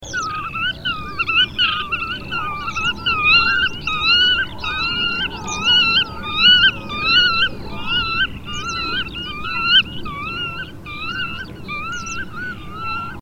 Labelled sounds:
Black-tailed Godwit (Limosa limosa)
- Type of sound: call, flight call
- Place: Narew River Valley (near Wizna), Podlaskie Voivodeship, Poland
- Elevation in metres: 100
- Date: 2014-04-25 10:00
- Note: habitat: wet meadows in river valley